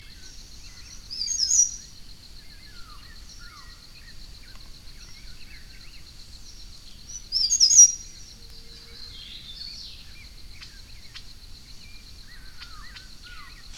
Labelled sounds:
Cabanis's Wren (Cantorchilus modestus)
- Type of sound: song
- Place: Canyon del Sumidero, Chiapas, Mexico
- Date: 2003-04-15 07:45
- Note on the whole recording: ID certainty 100%. (Archiv. tape 167 side A track 31 seq. A)